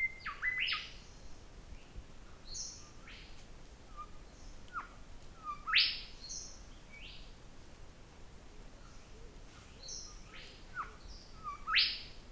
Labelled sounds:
Mangrove Golden Whistler (Pachycephala melanura)
- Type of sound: song